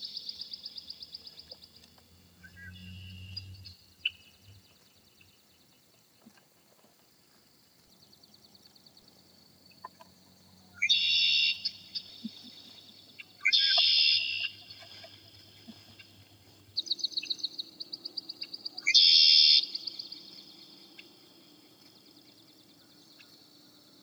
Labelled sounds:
Red-winged Blackbird (Agelaius phoeniceus)
- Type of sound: song